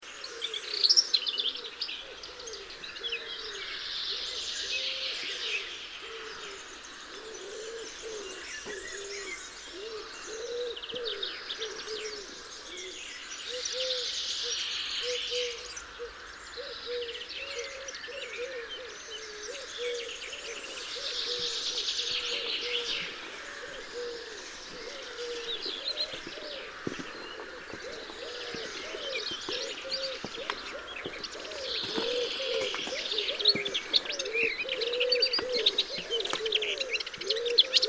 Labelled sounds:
Lesser Whitethroat (Curruca curruca)
- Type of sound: call, subsong
- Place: Żyrzyn, Poland
- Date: 2012-06-14 04:40
- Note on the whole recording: subsong/ trill in the bush proposed by male to female, and calls of male